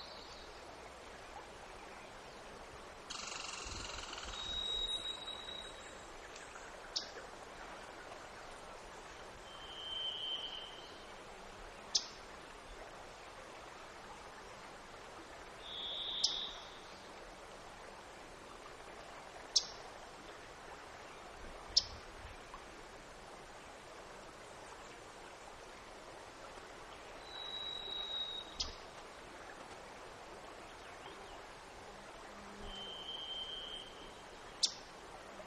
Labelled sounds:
Varied Thrush (Ixoreus naevius)
- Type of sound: song